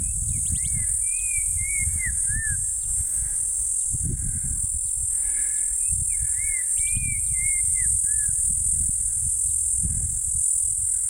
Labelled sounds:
Black-crowned Tchagra (Tchagra senegalus)
- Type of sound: call
- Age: adult
- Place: Grassland slope, Rhebokvlei, Haenertsburg, Limpopo, South Africa
- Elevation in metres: 1700
- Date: 2022-11-15 11:00